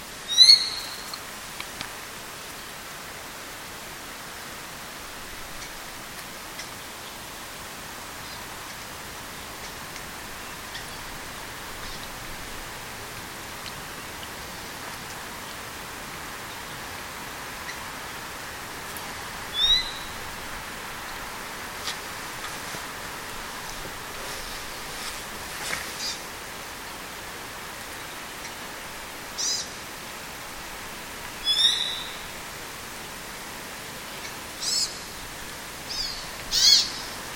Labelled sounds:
Iiwi (Drepanis coccinea)
- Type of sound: call
- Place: Hosmer Grove, Haleakala N. P., Maui, Hawaiian Is., USA, United States
- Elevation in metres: 2000
- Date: 2017-08-22 12:33
- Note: The calls heard from the start of the recording and onwards are very similar indeed to both XC327358 and XC327339. I'm unable to tell the calls in these recordings apart, but XC327358 has been identified as Iiwi while XC327339 has been identified as Amakihi. Don't know what to make of that. Amakihi, Apapane and Iiwi were all visually identified at the recording site during the day, which doesn't help alleviate the confusion. I believe the calls at the end are those of Hawaii amakihi (Chlorodrepanis virens) Sony PCM-M10 internal microphones with Reinhardt windscreen